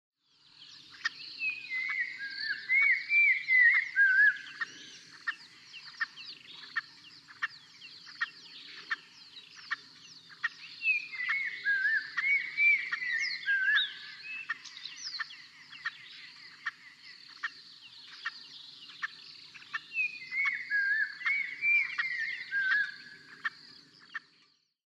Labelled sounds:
Black-crowned Tchagra (Tchagra senegalus)
- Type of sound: song
- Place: Mopani area, Kruger National Park, Limpopo, South Africa
- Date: 2013-02-09 09:00